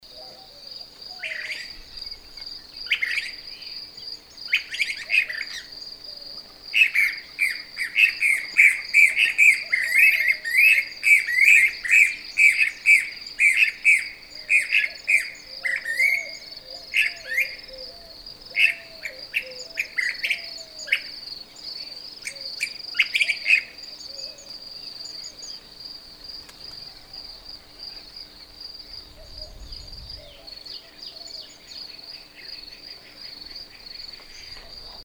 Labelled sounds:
Brown-crested Flycatcher (Myiarchus tyrannulus)
- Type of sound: call, duet, song
- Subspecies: magister
- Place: Portal, Arizona, United States
- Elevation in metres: 1400
- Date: 2012-06-22 05:15